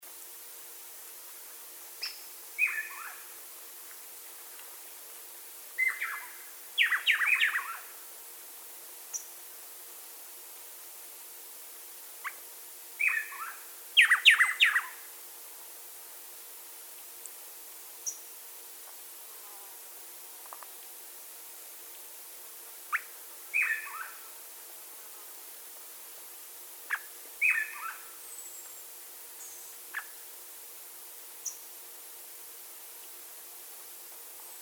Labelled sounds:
Rosy Thrush-tanager (Rhodinocichla rosea)
- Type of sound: call, song
- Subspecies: schistacea
- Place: Playa de Oro Rd, W of Manzanillo, Colima, Mexico
- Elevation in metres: 145
- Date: 2002-02-14 10:20
- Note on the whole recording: Response to playback from a pair perched between ground level and about 4 m up in deciduous tropical woodland. Female foraging on ground at end of cut. 'Wurp' and 'kick' calls from the Rhodinocichla